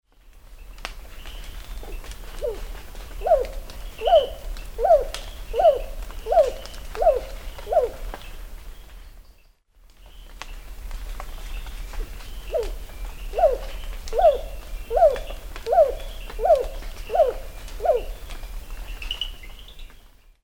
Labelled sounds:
Mottled Owl (Strix virgata)
- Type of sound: song
- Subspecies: virgata
- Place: Esmeraldas: San Vicente Alto, Cordillera de Lachas, Cotacachi-Cayapas Ecological Reserve, Ecuador
- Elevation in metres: 1750
- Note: Moore et al. 2013: Bird Sounds of Ecuador DVD Natural interval 21 s